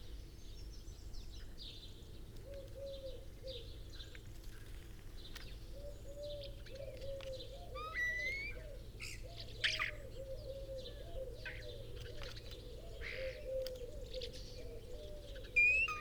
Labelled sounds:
Common Starling (Sturnus vulgaris)